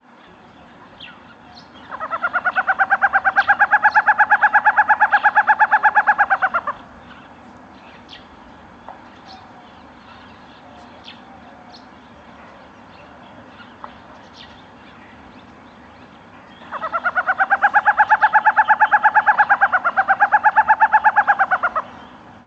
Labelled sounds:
Forest Owlet (Athene blewitti)
- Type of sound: call, song
- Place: Tansa, Thane, Maharashtra, India
- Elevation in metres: 130
- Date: 2017-02-02 6:30